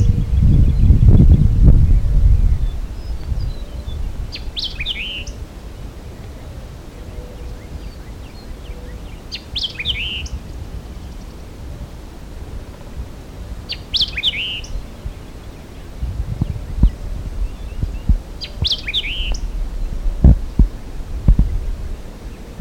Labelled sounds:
White-eyed Vireo (Vireo griseus)
- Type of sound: song